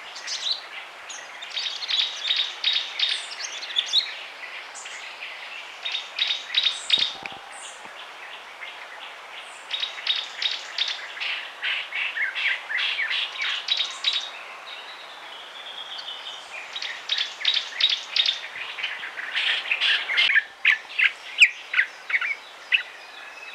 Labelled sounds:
Grey-backed Camaroptera (Camaroptera brevicaudata)
- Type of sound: song